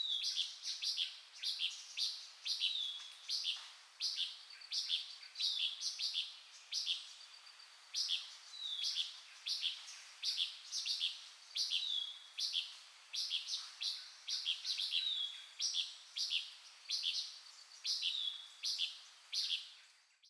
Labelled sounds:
Moustached Babbler (Malacopteron magnirostre)